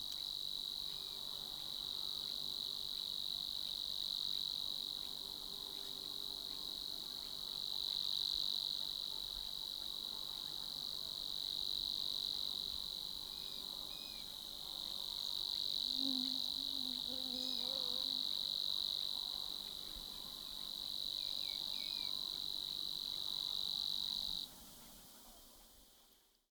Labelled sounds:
Savi's Warbler (Locustella luscinioides)
- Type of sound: song